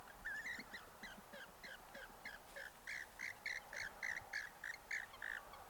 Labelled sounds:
Western Swamphen (Porphyrio porphyrio)
- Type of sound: call
- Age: adult
- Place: Saintes-Maries-de-la-Mer, Bouches-du-Rhône, Provence-Alpes-Côte d'Azur, France
- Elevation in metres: 0
- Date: 2020-10-18 19:50
- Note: Many different individuals at this place, i heard a lot of interaction and probable social calls